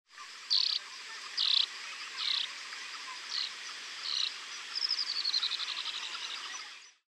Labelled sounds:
Grey-throated Martin (Riparia chinensis)
- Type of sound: call
- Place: Nameri area along the river, Assam, India
- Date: 2018-04-06 17:30